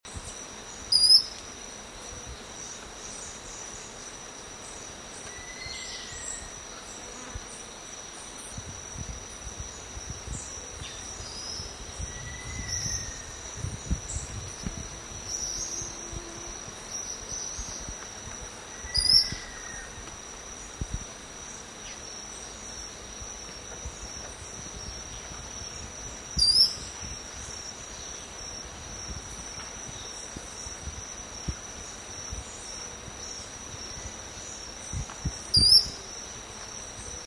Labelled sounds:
Ochre-lored Flatbill (Tolmomyias flaviventris)
- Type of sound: call
- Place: Morne Bleu, Trinidad & Tobago
- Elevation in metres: 650
- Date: 2008-07-26 8:30